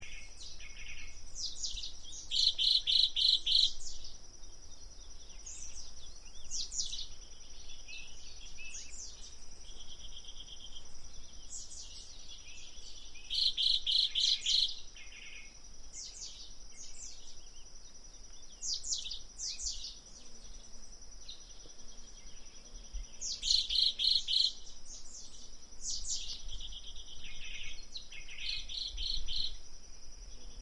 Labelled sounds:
Large Tree Finch (Camarhynchus psittacula)
- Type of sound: song
- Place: Los Gemelos, Santa Cruz, Galapagos, Ecuador
- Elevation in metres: 480
- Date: 2011-04-02 08:59